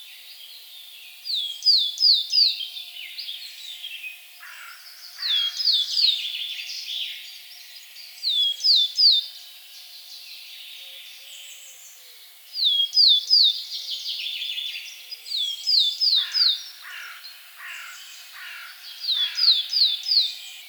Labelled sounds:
Willow Tit (Poecile montanus)